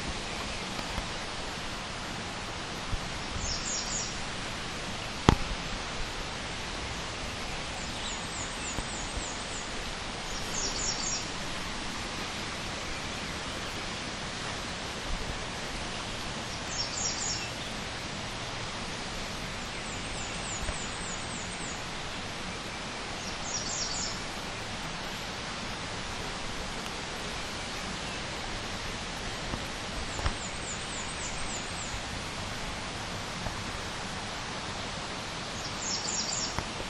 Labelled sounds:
American Redstart (Setophaga ruticilla)
- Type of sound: song